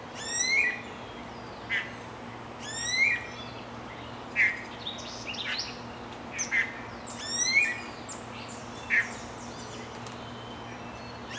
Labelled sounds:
White-throated Thrush (Turdus assimilis)
- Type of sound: song